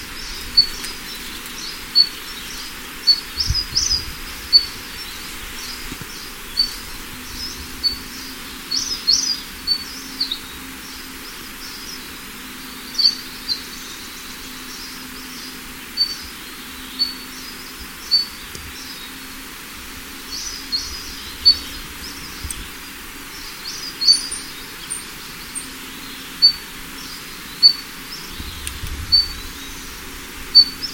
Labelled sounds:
Rufous-gorgeted Flycatcher (Ficedula strophiata)
- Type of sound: call
- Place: Jiuzhaigou, China
- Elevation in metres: 2300
- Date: 2015-05-30 15:00